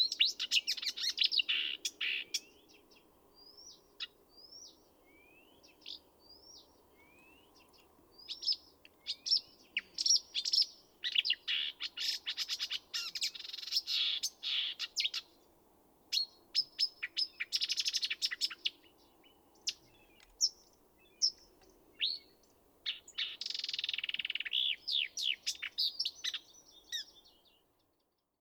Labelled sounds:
Marsh Warbler (Acrocephalus palustris)
- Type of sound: song